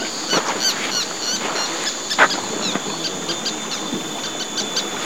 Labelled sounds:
Yellow-billed Tern (Sternula superciliaris)
- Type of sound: call, flight call
- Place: Machadinho d'Oeste, State of Rondônia, Brazil
- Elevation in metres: 80
- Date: 2018-07-26 10:00